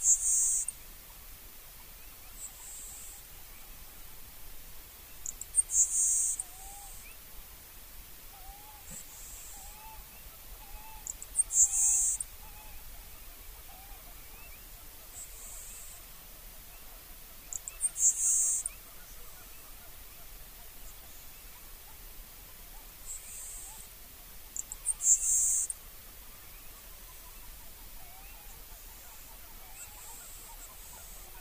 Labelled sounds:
LeConte's Sparrow (Ammospiza leconteii)
- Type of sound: song